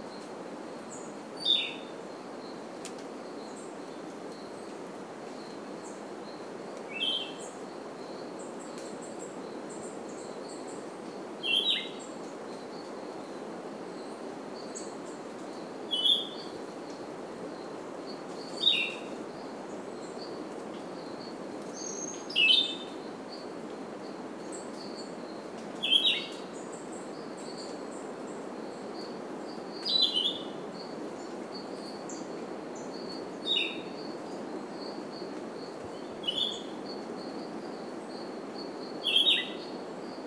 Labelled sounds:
Andean Solitaire (Myadestes ralloides)
- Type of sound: song